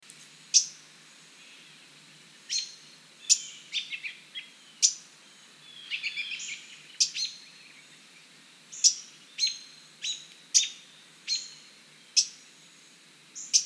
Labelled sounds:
Mourning Warbler (Geothlypis philadelphia)
- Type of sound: call, song
- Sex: male
- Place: Elsen's Hill, DuPage County, Illinois, United States
- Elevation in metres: 240
- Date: 2017-09-09 06:28
- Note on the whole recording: Two plastic song phrases, one at 0:28 and the other at 0:43